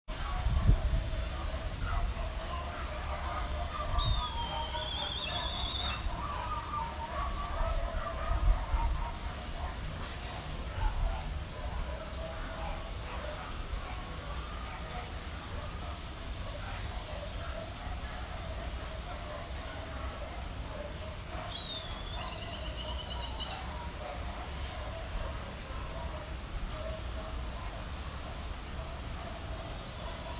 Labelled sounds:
Yellow-billed Kite (Milvus aegyptius)
- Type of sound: song
- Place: Freetown, Western Area Urban, Western Area, Sierra Leone
- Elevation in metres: 40
- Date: 2019-04-19 16:00
- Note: Dogs are barking. The bird sings twice. It's up high in an acacia tree. You hear the wind in the trees